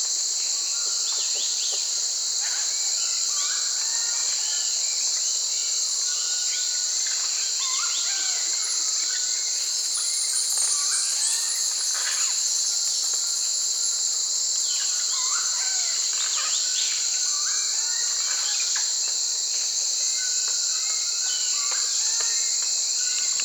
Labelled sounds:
Scaly-breasted Woodpecker (Celeus grammicus)
- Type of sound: call